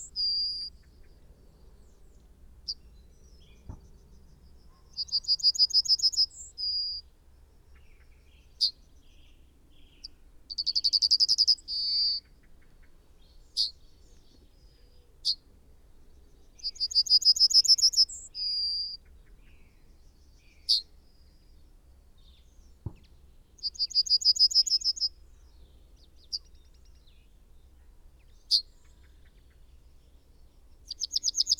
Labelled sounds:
Yellowhammer (Emberiza citrinella)